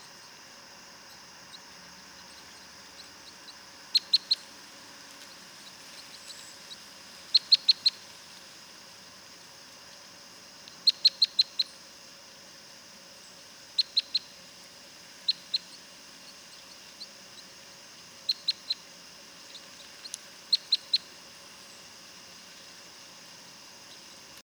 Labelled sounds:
Red Crossbill (Loxia curvirostra)